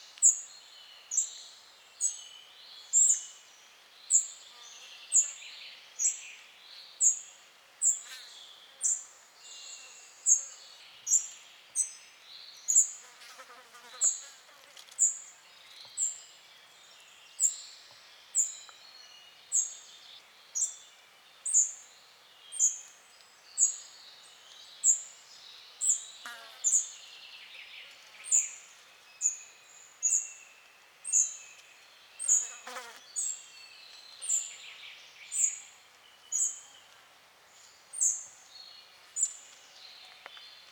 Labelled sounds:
Spotted Flycatcher (Muscicapa striata)
- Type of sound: call
- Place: Chassey, Côte-d'Or, Bourgogne-Franche-Comté, France
- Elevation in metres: 340
- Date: 2023-06-25 07:30
- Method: in the hand